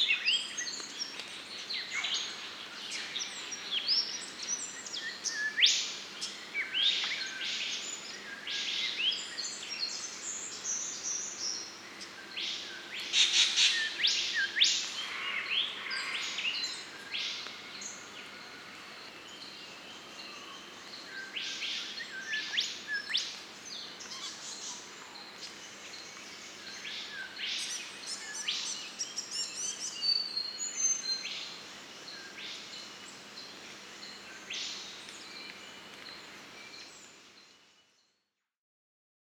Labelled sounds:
Australian Golden Whistler (Pachycephala pectoralis)
- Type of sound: song